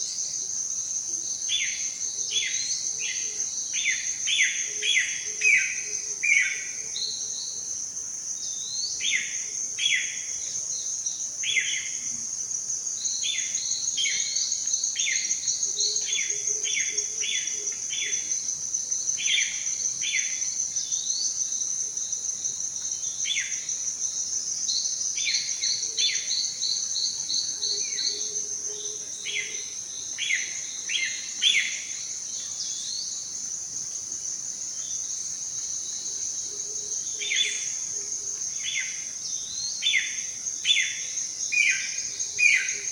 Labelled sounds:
Scarlet-rumped Cacique (Cacicus microrhynchus)
- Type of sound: song